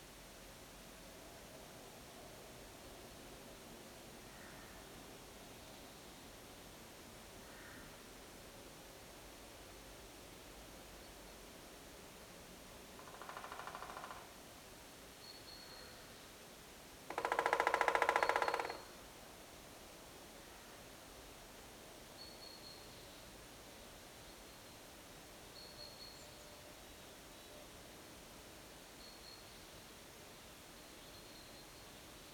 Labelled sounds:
Eurasian Three-toed Woodpecker (Picoides tridactylus)
- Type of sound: drumming